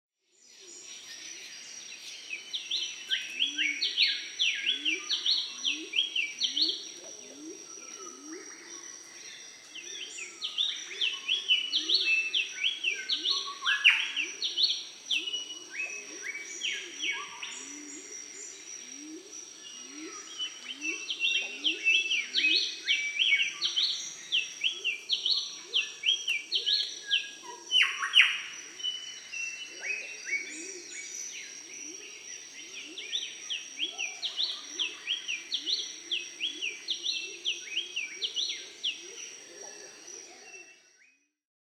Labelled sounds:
Fairy Gerygone (Gerygone palpebrosa)
- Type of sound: song
- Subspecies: personata
- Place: Julatten, Mareeba Shire, Queensland, Australia
- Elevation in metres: 440
- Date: 2020-01-15 09:30